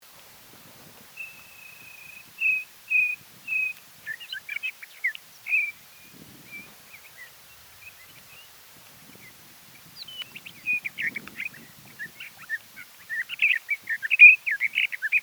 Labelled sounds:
Sage Thrasher (Oreoscoptes montanus)
- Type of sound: call, song
- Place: Nye County, Nevada, United States
- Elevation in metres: 2200
- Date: 2019-06-10 10:30
- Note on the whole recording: About 20m away in sagebrush steppe